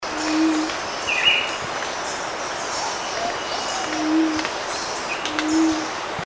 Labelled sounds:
White-throated Quail-Dove (Zentrygon frenata)
- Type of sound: song
- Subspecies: bourcieri
- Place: Tandayapa Valley, Pichincha Province, Ecuador
- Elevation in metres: 1750
- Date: 2009-06-02 07:00